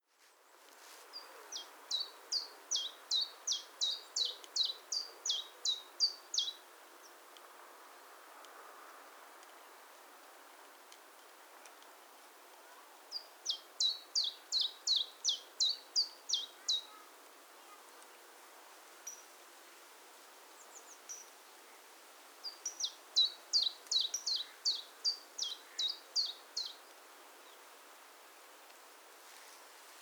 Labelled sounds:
Common Chiffchaff (Phylloscopus collybita)
- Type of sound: song
- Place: Tychy, Tychy, śląskie, Poland
- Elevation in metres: 260
- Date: 2020-04-01 17:40
- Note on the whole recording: City park, high pass filter 2000 Hz, 6 dB, ZOOM H1n